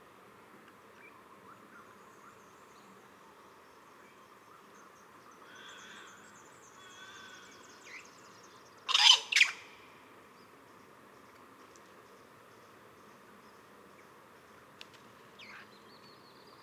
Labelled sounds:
Yellow Wattlebird (Anthochaera paradoxa)
- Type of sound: call